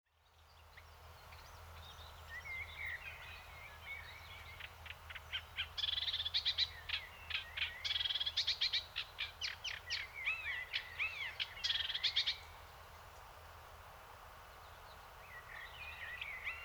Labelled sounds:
Eurasian Reed Warbler (Acrocephalus scirpaceus)
- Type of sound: song
- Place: Nyköping Municipality, Södermanlands län, Sweden
- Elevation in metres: 20
- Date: 2022-06-11